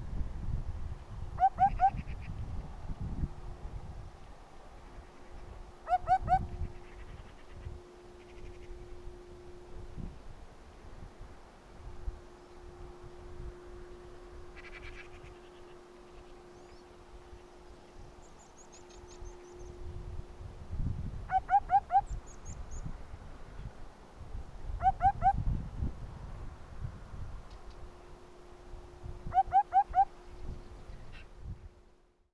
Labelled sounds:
Eurasian Hoopoe (Upupa epops)
- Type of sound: call